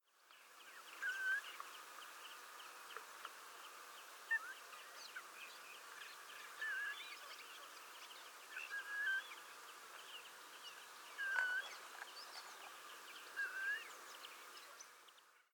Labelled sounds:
Eurasian Coot (Fulica atra)
- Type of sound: call
- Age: juvenile
- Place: Werkendam, Werkendam, Noord-Brabant, Netherlands
- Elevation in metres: 0
- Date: 2017-07-13 10:30